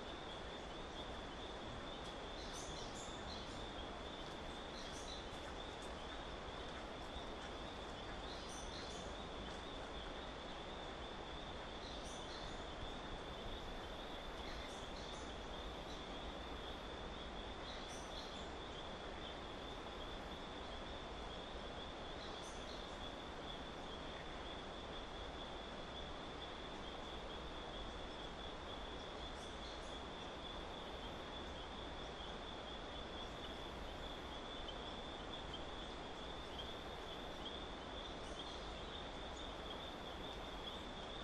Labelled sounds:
Crested Ant Tanager (Habia cristata)
- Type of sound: alarm call